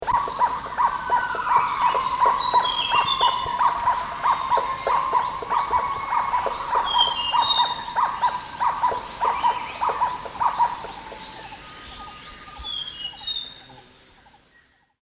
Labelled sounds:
Asian Barred Owlet (Glaucidium cuculoides)
- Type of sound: call
- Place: Seima Biodiversity Conservation Area, Cambodia
- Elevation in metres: 400